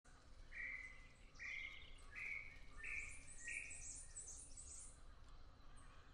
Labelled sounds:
Brown Tinamou (Crypturellus obsoletus)
- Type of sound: song
- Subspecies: punensis
- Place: Nor Yungas, Departamento de La Paz, Bolivia
- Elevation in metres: 1600
- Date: 2016-09-17 07:30